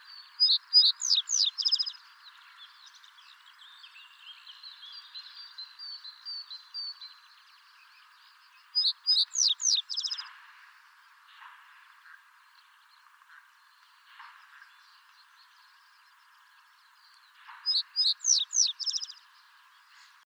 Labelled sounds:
Common Reed Bunting (Emberiza schoeniclus)
- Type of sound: song